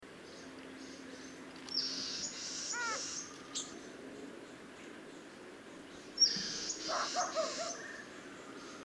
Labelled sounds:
Rufous-tailed Antbird (Drymophila genei)
- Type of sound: song?
- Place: Brazil Pedra de Baú, Campos do Jordao, SP, Brazil
- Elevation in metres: 1700
- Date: 2010-08-25 10:37